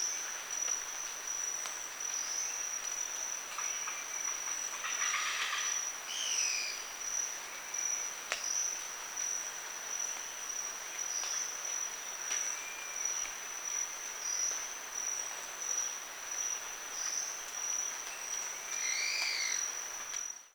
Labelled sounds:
Pale-eyed Pygmy Tyrant (Atalotriccus pilaris)
- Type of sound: song